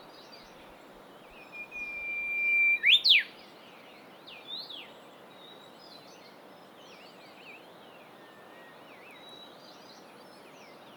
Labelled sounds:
Brown-flanked Bush Warbler (Horornis fortipes)
- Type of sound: song
- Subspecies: robustipes
- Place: Taiwan, Chiayi County, Taiwan Province
- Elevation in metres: 2600
- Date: 2020-05-26 5:13